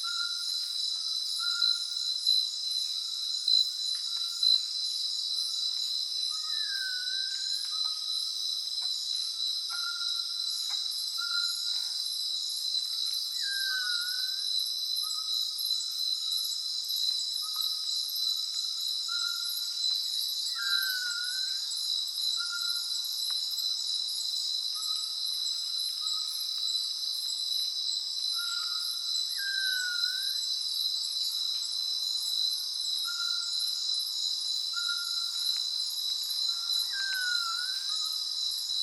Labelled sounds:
Blyth's Frogmouth (Batrachostomus affinis)
- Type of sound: call